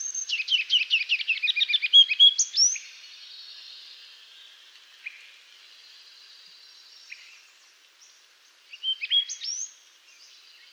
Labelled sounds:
Ruby-crowned Kinglet (Corthylio calendula)
- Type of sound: song